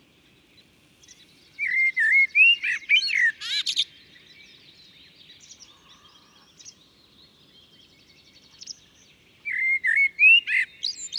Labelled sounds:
Common Blackbird (Turdus merula)
- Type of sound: song
- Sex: male
- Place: Nagļu pagasts, Latvia
- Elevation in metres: 90
- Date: 2008-04-28 09:09